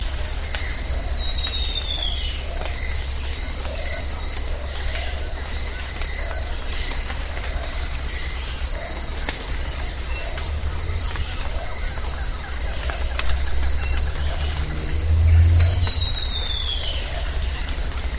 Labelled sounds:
Southern Chestnut-tailed Antbird (Sciaphylax hemimelaena)
- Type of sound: song
- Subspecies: pallens
- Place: Bacia 103, Belterra, PA, Brazil
- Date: 2010-11-30